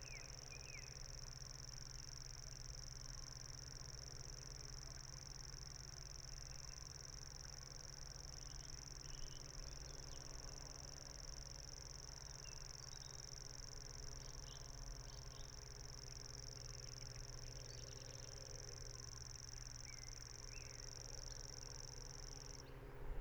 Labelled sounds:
Common Grasshopper Warbler (Locustella naevia)
- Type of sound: song